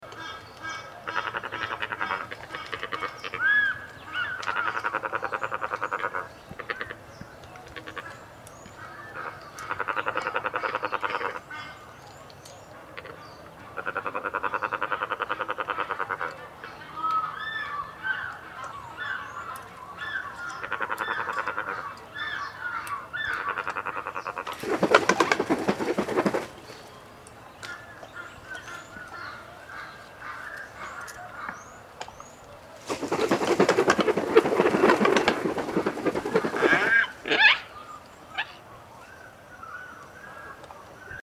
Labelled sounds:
Marabou Stork (Leptoptilos crumenifer)
- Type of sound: call
- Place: Amora Gedel Park, Awassa, Ethiopia
- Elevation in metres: 1700
- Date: 2015-12-23